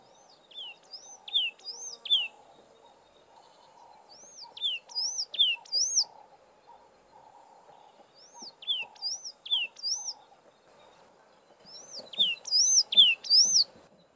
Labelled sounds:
Golden-breasted Bunting (Emberiza flaviventris)
- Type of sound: song
- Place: Makana Local Municipality (near Glen Ambrose), Western District, Eastern Cape, South Africa
- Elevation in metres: 500
- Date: 2021-01-29 09:00